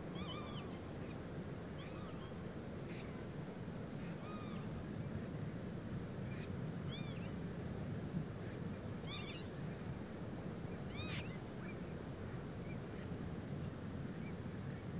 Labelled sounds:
Redwing (Turdus iliacus)
- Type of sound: nocturnal flight call